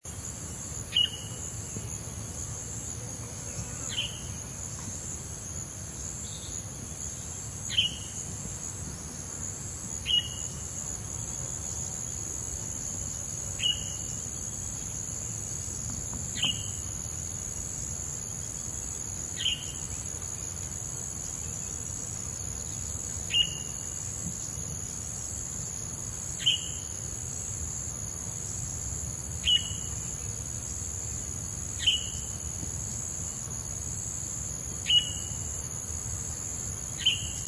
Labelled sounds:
Sooty-headed Bulbul (Pycnonotus aurigaster)
- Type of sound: call
- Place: Tambon Mae San, Amphoe Hang Chat, Chang Wat Lampang, Thailand
- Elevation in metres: 300
- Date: 2017-08-20 09:30